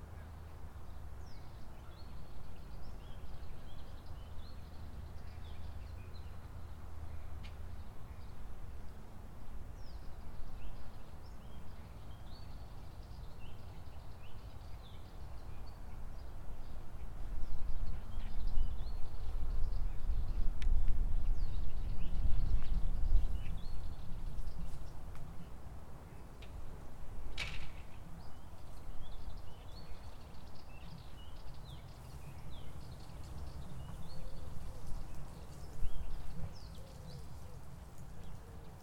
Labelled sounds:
Sardinian Warbler (Curruca melanocephala)
- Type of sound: song